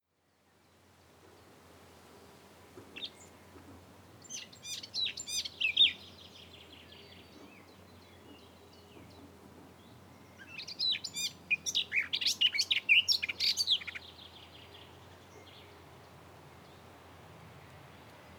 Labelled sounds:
Eurasian Blackcap (Sylvia atricapilla)
- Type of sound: call, song, subsong
- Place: Enzkreis (near Illingen), Karlsruhe, Baden-Württemberg, Germany
- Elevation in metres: 300
- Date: 2019-04-29 14:46